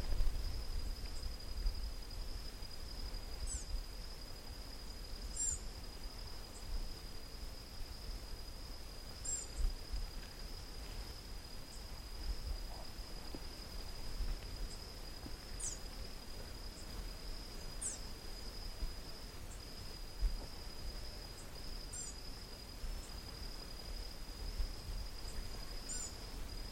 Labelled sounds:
Black-headed Tanager (Stilpnia cyanoptera)
- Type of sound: call